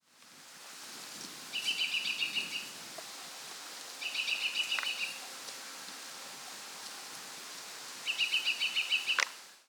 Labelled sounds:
Common Chaffinch (Fringilla coelebs)
- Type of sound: call
- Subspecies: maderensis
- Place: Madeira, Madeira, Portugal
- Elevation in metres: 1200
- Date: 2012-08-02 11:00